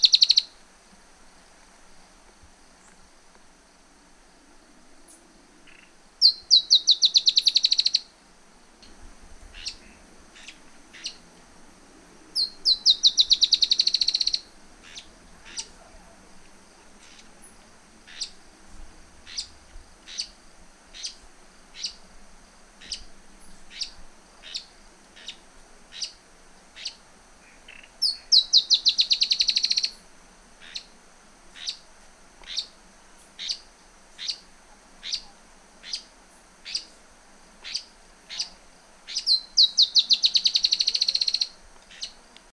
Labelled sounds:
Dusky-tailed Antbird (Drymophila malura)